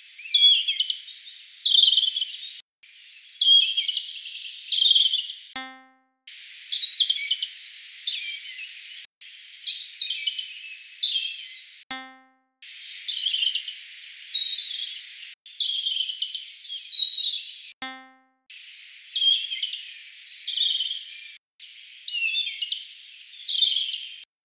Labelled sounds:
European Robin (Erithacus rubecula)
- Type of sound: song